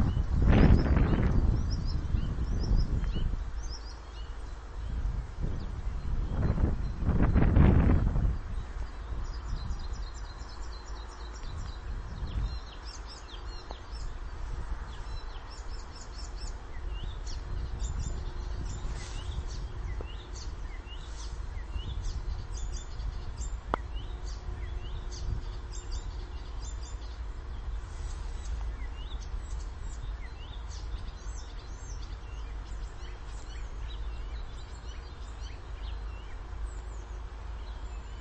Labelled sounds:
Icterine Warbler (Hippolais icterina)
- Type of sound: song